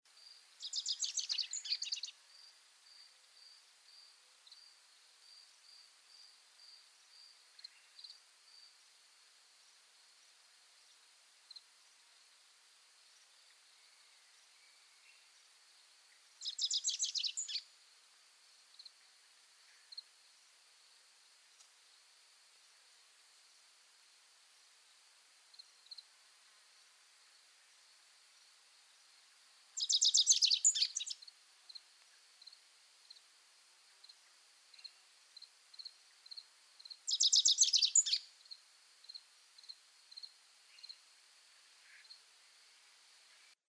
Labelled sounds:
Rufous-crowned Sparrow (Aimophila ruficeps)
- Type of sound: song
- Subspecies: scottii
- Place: Wood Canyon, Chiricahua Mountains, Cochise County, Arizona, United States
- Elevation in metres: 1400
- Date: 2010-07-24 07:50
- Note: Individual No 2, 1st cut